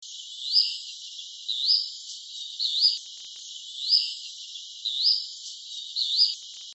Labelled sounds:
Yellow-olive Flatbill (Tolmomyias sulphurescens)
- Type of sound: call
- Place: Parque Arthur Thomas, Londrina - PR, Brazil
- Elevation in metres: 600
- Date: 2009-08-14 7:40